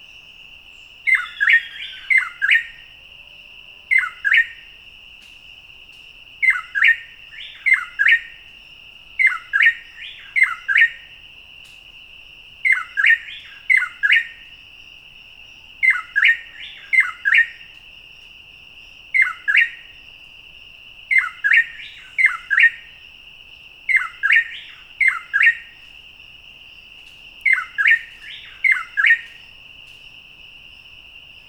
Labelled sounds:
Rosy Thrush-tanager (Rhodinocichla rosea)
- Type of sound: song